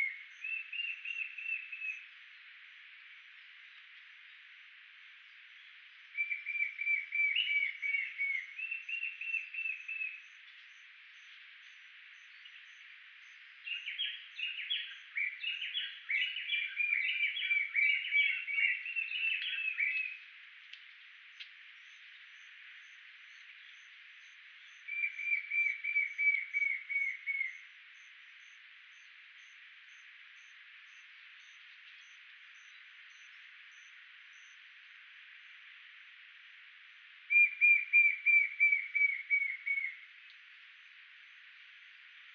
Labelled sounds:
White-shouldered Fire-eye (Pyriglena leucoptera)
- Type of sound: song